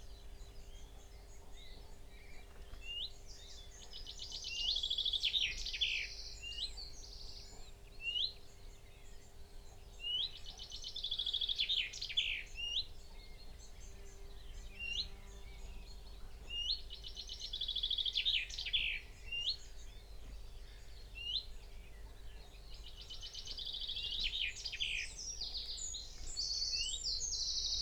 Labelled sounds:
Willow Warbler (Phylloscopus trochilus)